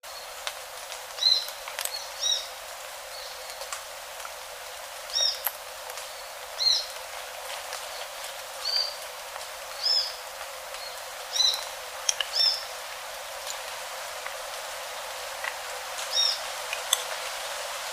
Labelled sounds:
White-flanked Antwren (Myrmotherula axillaris)
- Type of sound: call
- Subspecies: luctuosa
- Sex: male
- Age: adult
- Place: RPPN Gargaú, Santa Rita-PB, Paraíba, Brazil
- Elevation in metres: 30
- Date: 2022-08-17 12:00